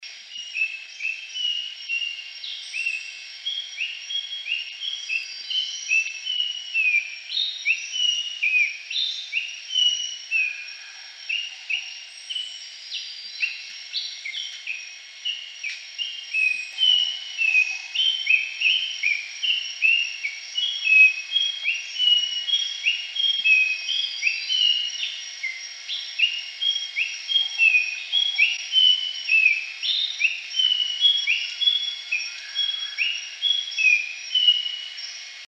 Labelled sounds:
Grey-breasted Babbler (Malacopteron albogulare)
- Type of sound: song
- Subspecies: moultoni
- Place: Kalimantan; Barito Ulu, Indonesia
- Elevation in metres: 1800
- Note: Different bird to XC523154